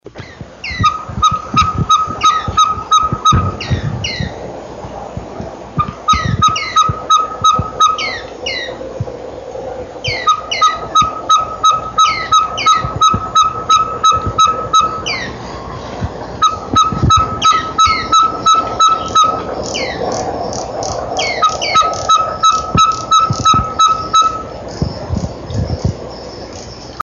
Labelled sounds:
Ferruginous Pygmy Owl (Glaucidium brasilianum)
- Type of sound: song
- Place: Jati, State of Ceará, Brazil
- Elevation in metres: 400
- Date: 2004-07-02